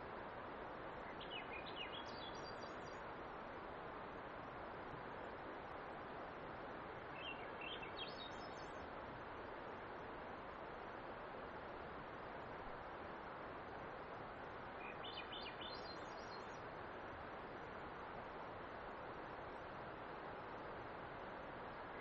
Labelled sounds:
Swainson's Thrush (Catharus ustulatus)
- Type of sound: song